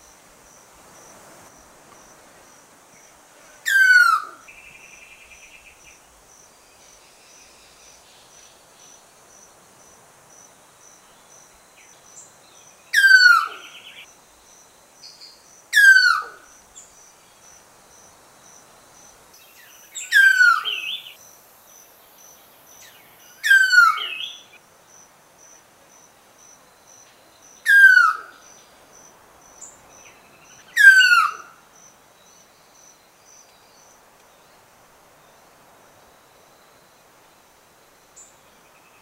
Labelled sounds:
Red-breasted Coua (Coua serriana)
- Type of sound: song